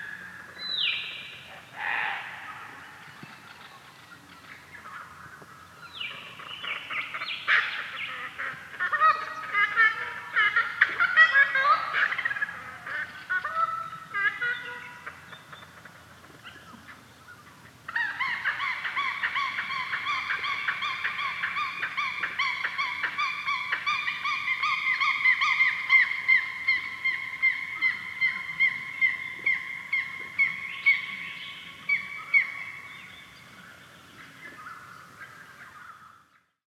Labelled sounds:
Noisy Friarbird (Philemon corniculatus)